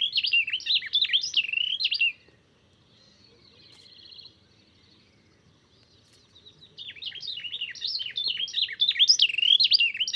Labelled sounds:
Swamp Grass Babbler (Laticilla cinerascens)
- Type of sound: song